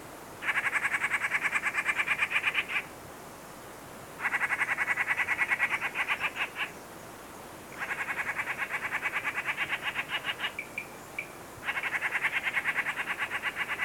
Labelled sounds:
Yellow-billed Cacique (Amblycercus holosericeus)
- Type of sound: alarm call